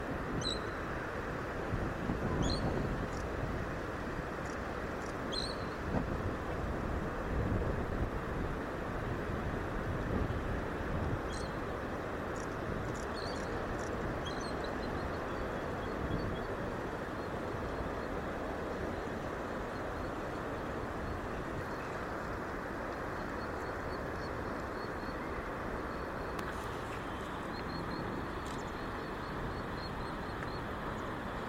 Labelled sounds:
Sandwich Tern (Thalasseus sandvicensis)
- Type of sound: call
- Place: Estuário do Âncora, Caminha, Viana do Castelo, Portugal
- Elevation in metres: 0
- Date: 2021-12-27 14:18